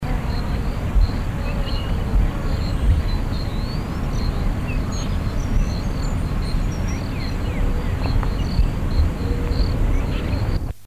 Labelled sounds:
Bronze-brown Cowbird (Molothrus armenti)
- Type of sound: song
- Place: Cano Clarin Viejo, Palermo, Isla de Salamanca, Magdalena, Colombia
- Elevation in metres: 2
- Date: 2001-05-15 07:30